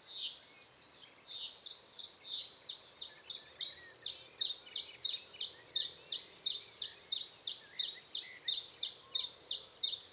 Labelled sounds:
Common Chiffchaff (Phylloscopus collybita)
- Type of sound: song